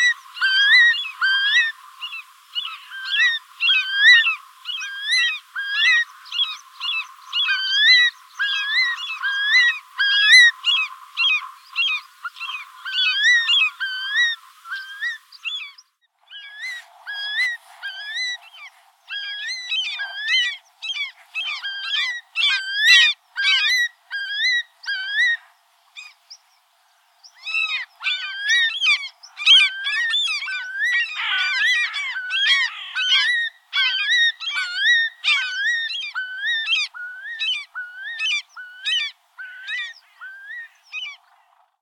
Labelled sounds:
Eurasian Curlew (Numenius arquata)
- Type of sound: alarm call